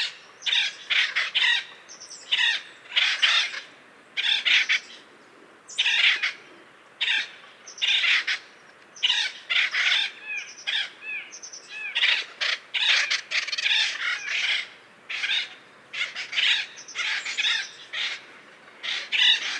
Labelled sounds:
Acorn Woodpecker (Melanerpes formicivorus)